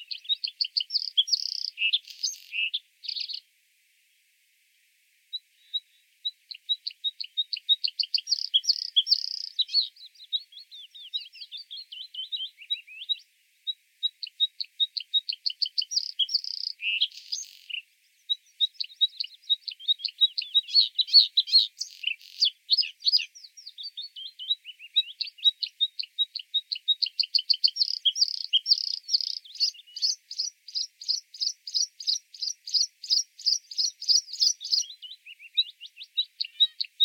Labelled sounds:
Bluethroat (Luscinia svecica)
- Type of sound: song